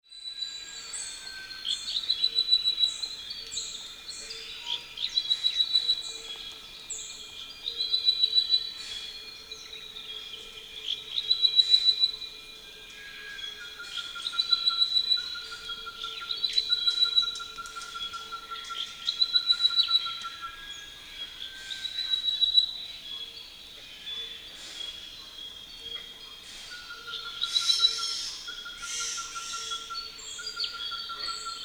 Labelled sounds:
Ituri Batis (Batis ituriensis)
- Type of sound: song
- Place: Budongo Forest, Uganda
- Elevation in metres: 1100
- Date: 2018-07-22 09:30
- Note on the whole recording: Songs from an unseen bird high in the canopy of tall humid forest